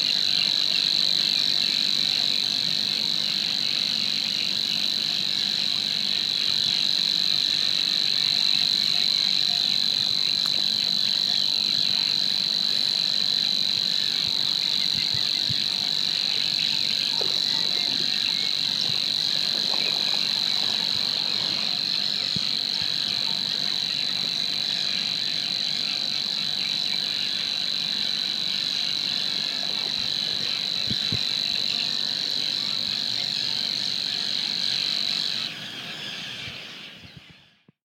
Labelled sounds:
Savi's Warbler (Locustella luscinioides)
- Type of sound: song